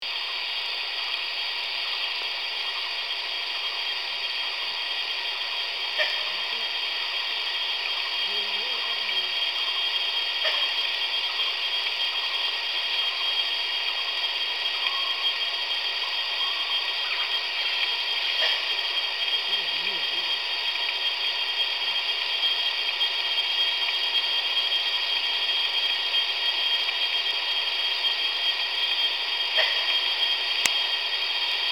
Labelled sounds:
Rufous-necked Hornbill (Aceros nipalensis)
- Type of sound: call
- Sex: male
- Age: adult
- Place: Nanyun (near Nan Yun), Hkamti, Sagaing Region, Myanmar
- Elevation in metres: 340
- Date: 2010-02-13 11:00